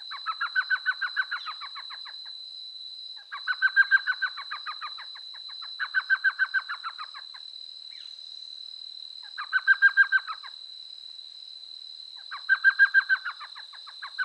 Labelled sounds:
Elf Owl (Micrathene whitneyi)